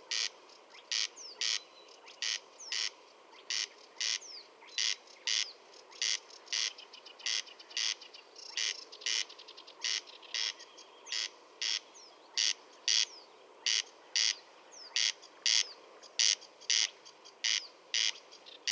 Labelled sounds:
Corn Crake (Crex crex)
- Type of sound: song